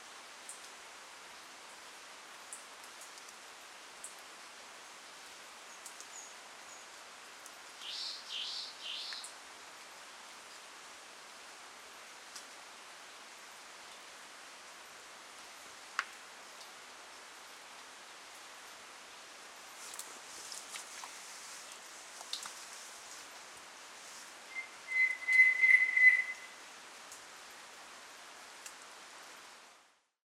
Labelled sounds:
Black Pitohui (Melanorectes nigrescens)
- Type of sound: call